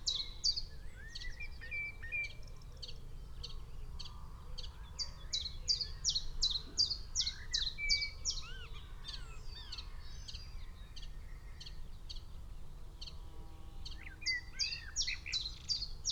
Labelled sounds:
Common Chiffchaff (Phylloscopus collybita)